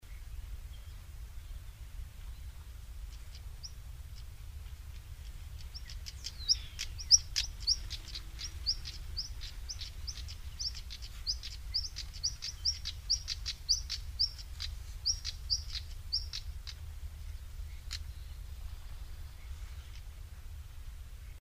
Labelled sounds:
European Stonechat (Saxicola rubicola)
- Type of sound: call
- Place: arroyo algarbe, hinojos, huelva, andalucía, Spain
- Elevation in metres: 60
- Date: 2017-09-27